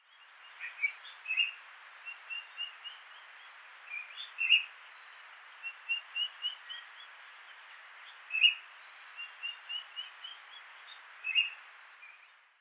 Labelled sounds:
Sooty-headed Bulbul (Pycnonotus aurigaster)
- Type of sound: call
- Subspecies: latouchei
- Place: Nam Kat Yorla Pa (waterfall road), Oudomxay, Laos
- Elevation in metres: 800
- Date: 2020-06-15 06:00